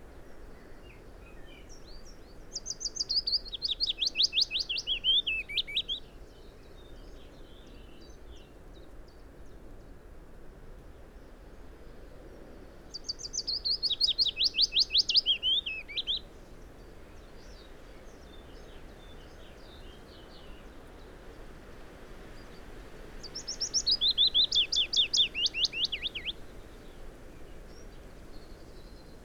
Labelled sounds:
Willow Warbler (Phylloscopus trochilus)
- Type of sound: song
- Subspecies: trochilus
- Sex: male
- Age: adult
- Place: Ryedale District (near West Lutton), North Yorkshire, England, United Kingdom
- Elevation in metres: 90
- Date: 2022-05-11 07:47